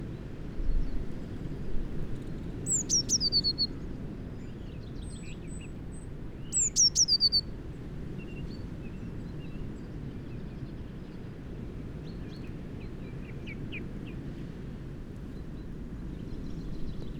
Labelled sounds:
Eurasian Blue Tit (Cyanistes caeruleus)
- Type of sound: song
- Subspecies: obscurus
- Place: Ryedale District (near Helperthorpe), North Yorkshire, England, United Kingdom
- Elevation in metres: 80
- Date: 2020-03-10 05:52